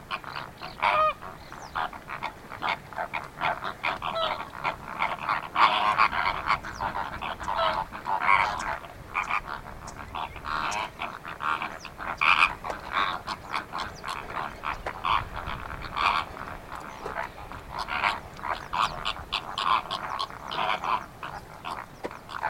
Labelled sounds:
Lesser Flamingo (Phoeniconaias minor)
- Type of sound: call